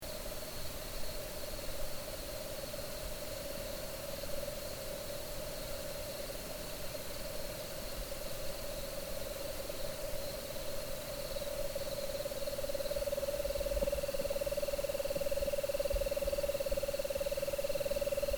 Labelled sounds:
Lesser Nighthawk (Chordeiles acutipennis)
- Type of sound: song
- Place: Bosque Birdwatchers RV Park, Socorro county, NM, United States
- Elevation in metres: 1400
- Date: 2017-06-03 02:00
- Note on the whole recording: Multiple birds were trilling out in the desert scrub, mostly saltbush and some mesquite. Only one bird was briefly close enough for good audio